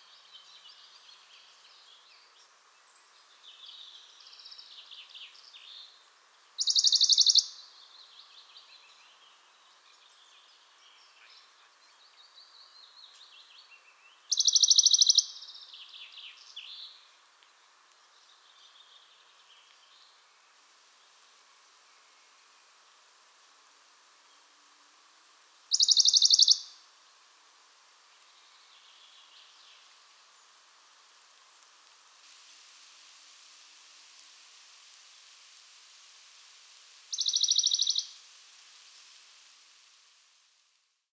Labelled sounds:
Western Bonelli's Warbler (Phylloscopus bonelli)
- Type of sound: song